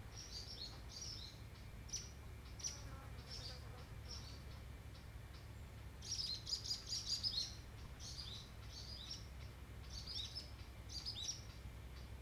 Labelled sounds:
Barn Swallow (Hirundo rustica)